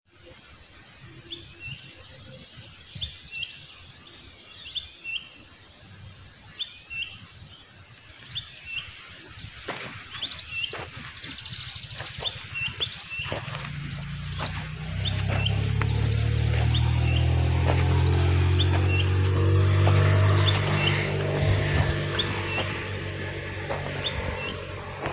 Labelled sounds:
Yellow-crowned Canary (Serinus flavivertex)
- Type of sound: call
- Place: Rongai, Rombo, Kilimanjaro Region, Tanzania
- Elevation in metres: 2000
- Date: 2021-03-07 9:51